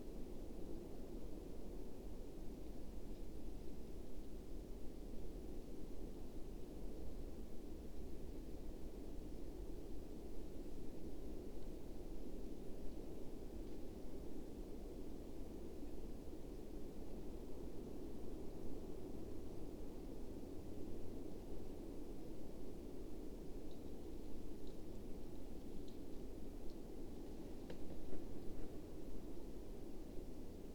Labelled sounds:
Great Grey Owl (Strix nebulosa)
- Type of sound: song